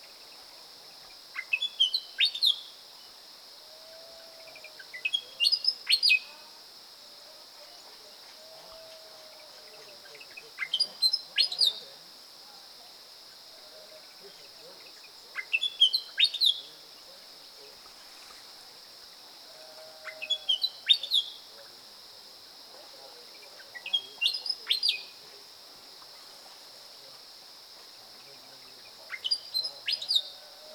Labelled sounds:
Willie Wagtail (Rhipidura leucophrys)
- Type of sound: song